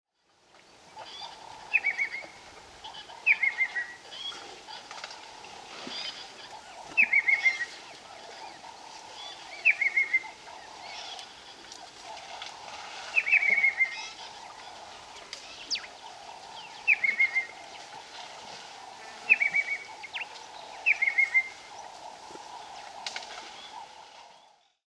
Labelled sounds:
Red-faced Mousebird (Urocolius indicus)
- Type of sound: song
- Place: Northern Tuli Game Reserve, Botswana
- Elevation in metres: 550
- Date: 2023-09-09 07:30